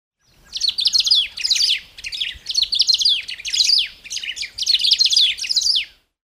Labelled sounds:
Black-throated Saltator (Saltatricula atricollis)
- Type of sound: song
- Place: Gentio do Ouro, Bahia., Brazil
- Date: 2010-12-10 6:36